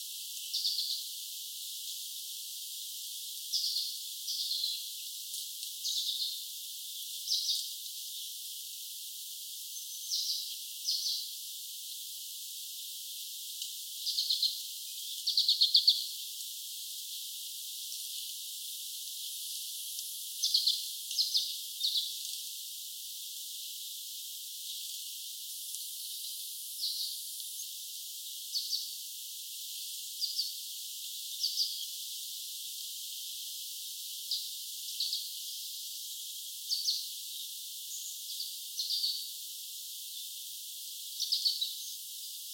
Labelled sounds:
Chabert Vanga (Leptopterus chabert)
- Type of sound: call
- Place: Moramanga, Toamasina, Madagascar
- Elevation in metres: 1000
- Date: 2015-11-12 11:00